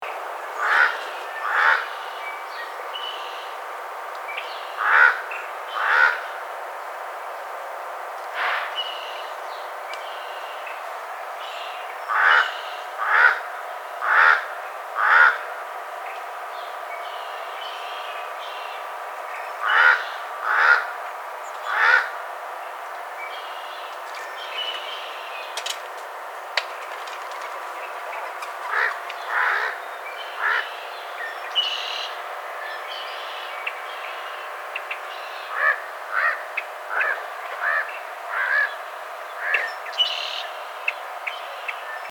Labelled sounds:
Chihuahuan Raven (Corvus cryptoleucus)
- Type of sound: call
- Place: Animas Creek, Sierra Co., New Mexico, United States
- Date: 2008-02-24 09:30
- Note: noise from some construction equipment in the background